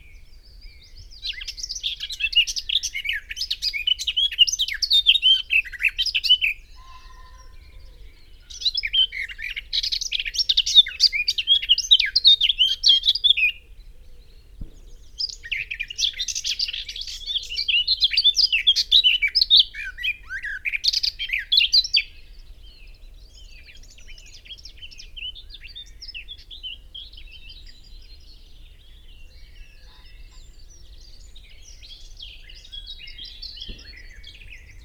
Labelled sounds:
Garden Warbler (Sylvia borin)
- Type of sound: song